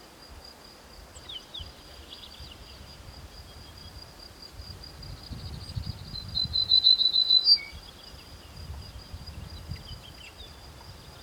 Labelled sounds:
Ortolan Bunting (Emberiza hortulana)
- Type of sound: song